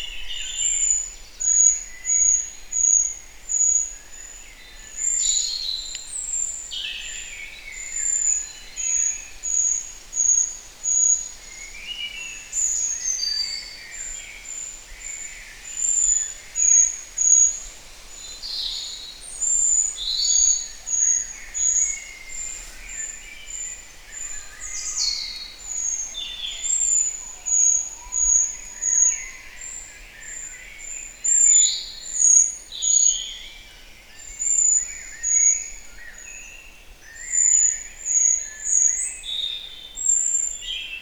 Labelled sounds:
Eurasian Treecreeper (Certhia familiaris)
- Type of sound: dawn song
- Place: Wormley Wood, Herts, United Kingdom
- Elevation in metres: 110
- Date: 2023-05-30 04:42